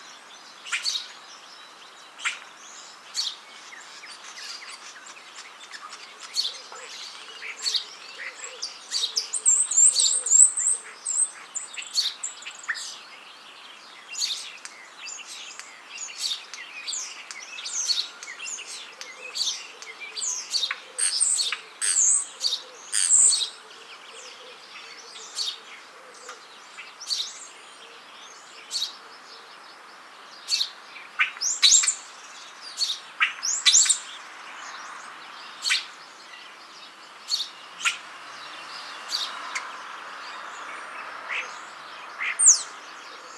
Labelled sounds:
Common Starling (Sturnus vulgaris)
- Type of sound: song